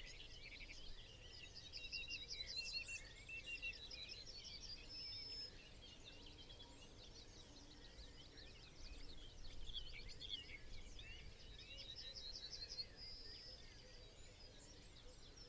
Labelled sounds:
Yellowhammer (Emberiza citrinella)